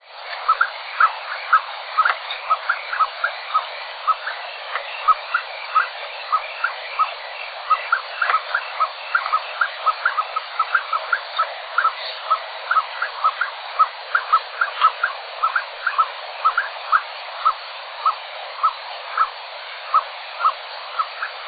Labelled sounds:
Chukar Partridge (Alectoris chukar)
- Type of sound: call
- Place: Logan Dry Canyon, Logan, Cache Co., Utah, United States
- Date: 2011-09-11 10:49